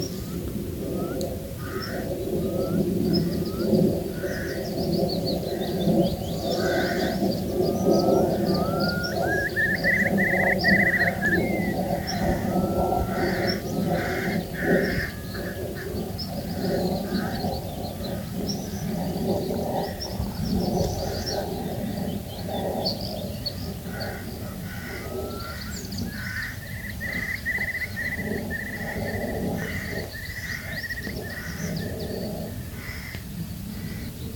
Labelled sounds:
Eurasian Curlew (Numenius arquata)
- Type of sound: song
- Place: Kalmthoutse Heide (Noord), Antwerpen, Belgium
- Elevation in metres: 20
- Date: 2019-06-12 14:50